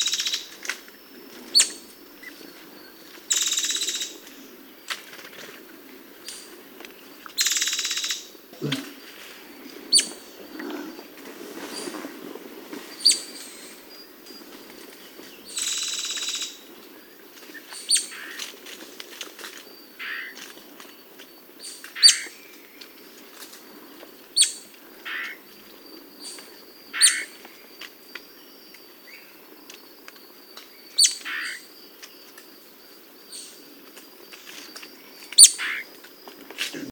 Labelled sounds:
Ferruginous Antbird (Drymophila ferruginea)
- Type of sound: call